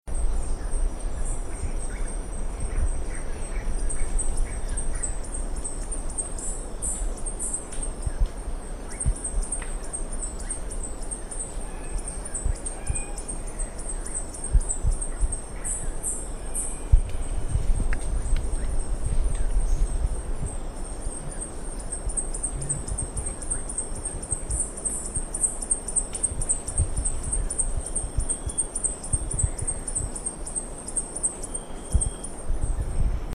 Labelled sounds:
Violet-headed Hummingbird (Klais guimeti)
- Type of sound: song
- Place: Afluente, San Martin, Peru
- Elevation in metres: 1400
- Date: 2006-09-24 16:00
- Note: Bird not seen, id confirmed by Dan Lane. At least two bird singing from the canopy, do not know whether the louder tsit-notes are part of the song, guess they're from Beryl-spangled tanager which was also present